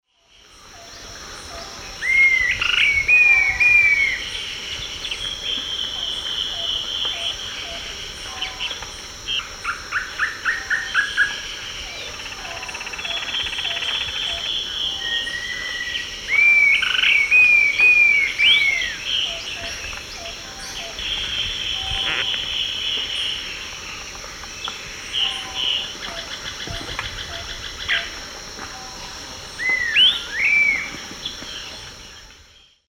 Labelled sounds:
Dusky-tailed Flatbill (Ramphotrigon fuscicauda)
- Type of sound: song
- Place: Napo: Río Hollín 17 road km NE Archidona, Ecuador
- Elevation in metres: 750
- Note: Moore et al. 2013: Bird Sounds of Ecuador DVD Several minutes after playback. Edited